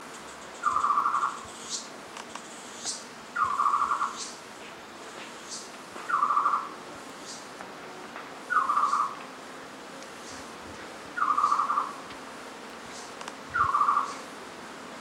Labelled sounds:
Tepui Antpitta (Myrmothera simplex)
- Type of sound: call
- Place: Upper escalera, Bolivar 1000 -, Venezuela
- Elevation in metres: 1400
- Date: 2002-07-27 08:00